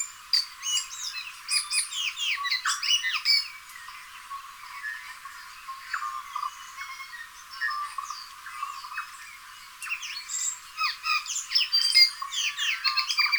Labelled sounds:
Tui (Prosthemadera novaeseelandiae)
- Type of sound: song